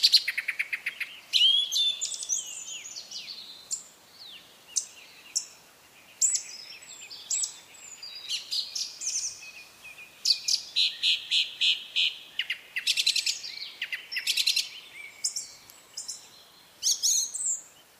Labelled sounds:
Song Thrush (Turdus philomelos)
- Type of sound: song